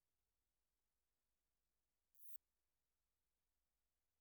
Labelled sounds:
Badajoz Saddle Bush-cricket (Ephippigerida laserena)
- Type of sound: calling song
- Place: (Extremadura - Caceres); Minas de Miraflores, 2016-06-29 loc 2, Spain
- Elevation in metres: 420
- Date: 2016-07-08 09:35